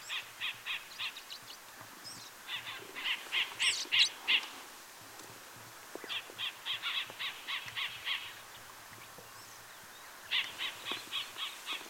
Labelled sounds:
Red-fronted Rosefinch (Carpodacus puniceus)